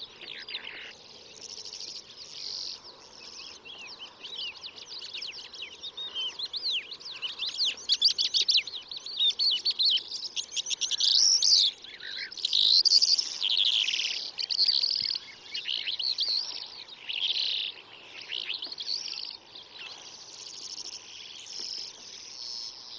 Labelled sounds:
Calandra Lark (Melanocorypha calandra)